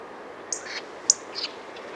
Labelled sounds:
Common Snipe (Gallinago gallinago)
- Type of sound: flight call
- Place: Herblay, Val-d'Oise, Île-de-France, France
- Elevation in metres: 20
- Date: 2020-11-28 08:00